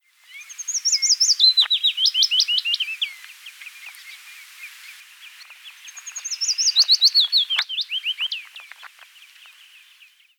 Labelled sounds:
Willow Warbler (Phylloscopus trochilus)
- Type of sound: song
- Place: Vardö, Varanger peninsula, Finnmark, Norway
- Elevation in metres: 10
- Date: 2009-06-18 07:00